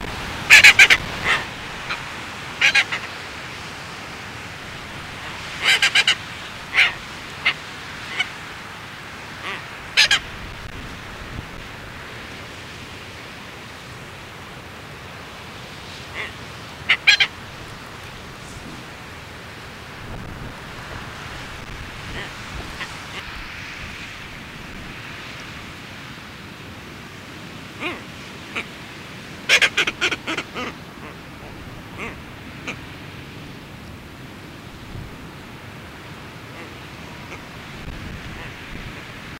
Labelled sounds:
Red-tailed Tropicbird (Phaethon rubricauda)